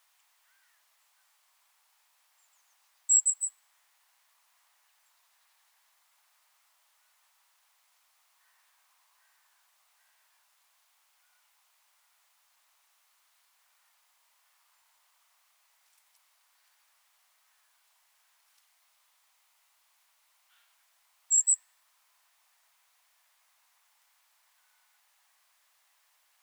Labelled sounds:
Common Firecrest (Regulus ignicapilla)
- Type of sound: call